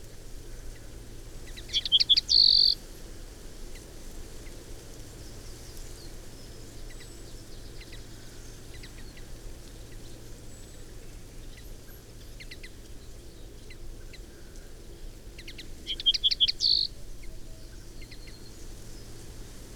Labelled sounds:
Common Linnet (Linaria cannabina)